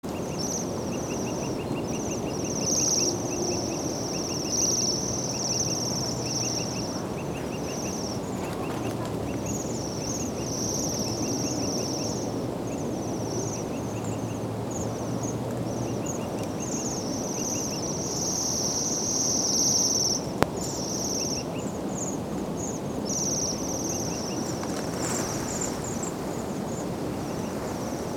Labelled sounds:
Bohemian Waxwing (Bombycilla garrulus)
- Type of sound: call
- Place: Cheboksary, gorod Cheboksary, Республика Чувашская - Чувашия, Russian Federation
- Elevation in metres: 190
- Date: 2015-01-09 11:30